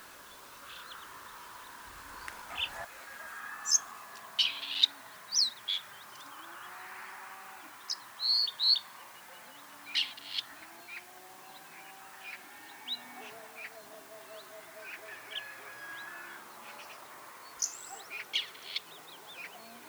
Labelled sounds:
Bluethroat (Luscinia svecica)
- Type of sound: song